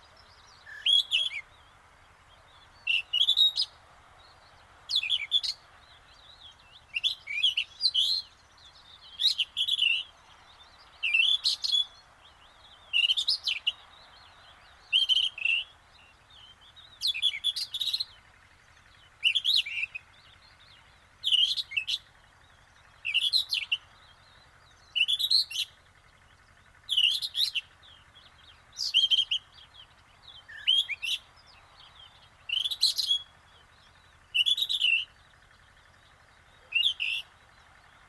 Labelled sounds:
Rufous-tailed Scrub Robin (Cercotrichas galactotes)
- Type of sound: song